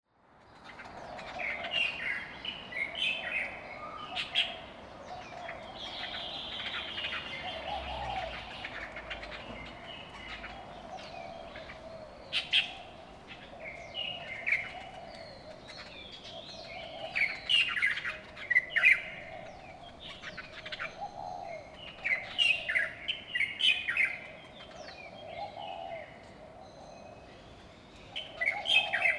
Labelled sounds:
Light-vented Bulbul (Pycnonotus sinensis)
- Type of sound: call, duet, song
- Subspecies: sinensis
- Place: Tianlin Community, Shanghai, China
- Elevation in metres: 10
- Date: 2022-03-26 06:00
- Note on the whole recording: Mic: Rode VideoMic NTG Recorder: Zoom H1n pair in duet, their last notes 01:25 sound like a single bird